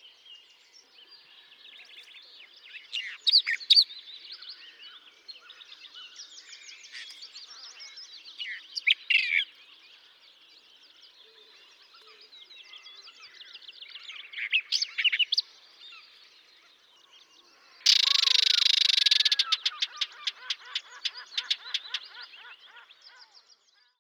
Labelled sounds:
Barred Warbler (Curruca nisoria)